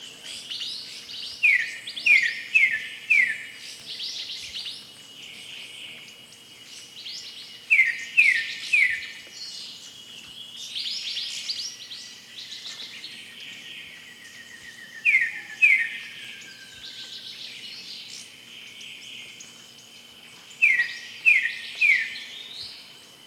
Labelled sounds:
Red-crowned Ant Tanager (Habia rubica)
- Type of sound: song
- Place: Raudales road, Chiapas, Mexico
- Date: 2003-04-14 09:15
- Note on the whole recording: ID certainty 100%. (Archiv. tape 167 side A track 15 seq. A)